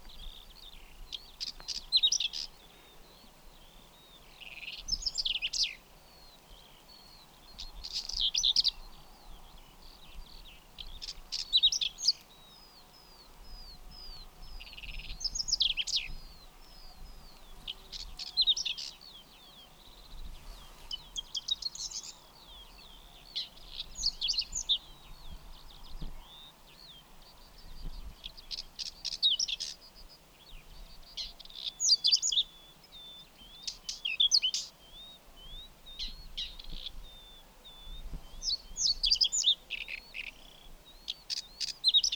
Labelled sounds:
Whinchat (Saxicola rubetra)
- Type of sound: song